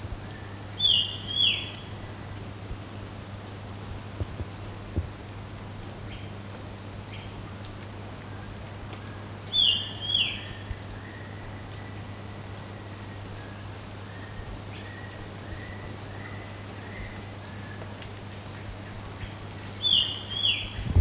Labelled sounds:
Ringed Antpipit (Corythopis torquatus)
- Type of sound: song
- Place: Peru Cocha Cashu Biological Station, Manu National Park, Peru
- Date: 2001-09-23